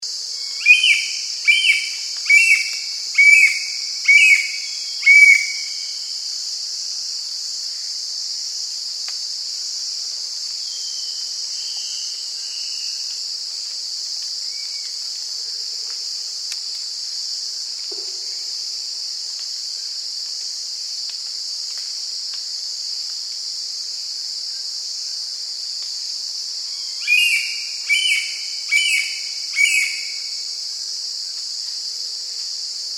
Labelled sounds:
Uniform Woodcreeper (Hylexetastes uniformis)
- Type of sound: song
- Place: TI Coatá-Laranjal, south of Borba, AM, Brazil
- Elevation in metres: 30
- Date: 2006-02-08 12:00